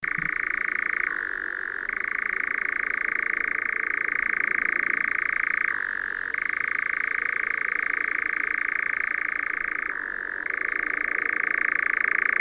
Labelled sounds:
European Nightjar (Caprimulgus europaeus)
- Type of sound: song
- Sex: male
- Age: adult
- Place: Boddestorp, Karlshamn Municipality, Blekinge County, Sweden
- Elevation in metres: 30
- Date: 2023-06-04 22:45